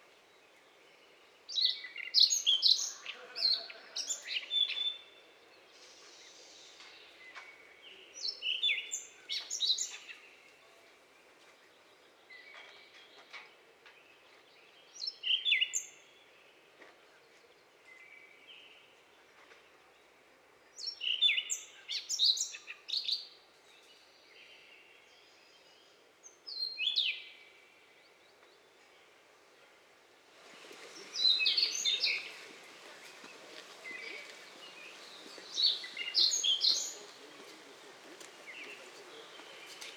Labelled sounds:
Siberian Rubythroat (Calliope calliope)
- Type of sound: song